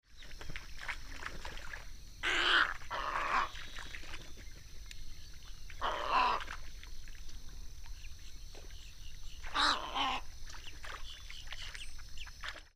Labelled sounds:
Snowy Egret (Egretta thula)
- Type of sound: call
- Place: Ochopee, Collier County, Florida, United States
- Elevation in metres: 0
- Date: 2022-02-26 07:08
- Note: interaction between two birds